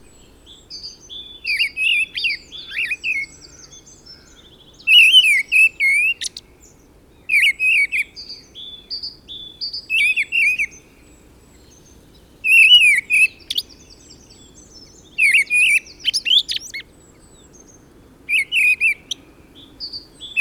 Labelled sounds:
Mistle Thrush (Turdus viscivorus)
- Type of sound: song
- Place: Ryedale District (near West Lutton), North Yorkshire, England, United Kingdom
- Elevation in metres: 100
- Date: 2012-03-09 07:58